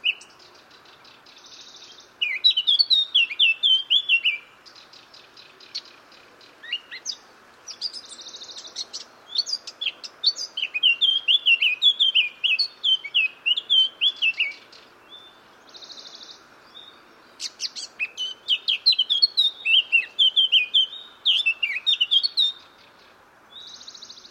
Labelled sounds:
Eurasian Blackcap (Sylvia atricapilla)
- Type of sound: song